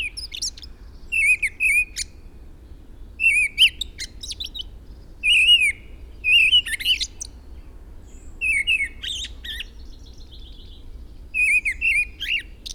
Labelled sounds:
Mistle Thrush (Turdus viscivorus)
- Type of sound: song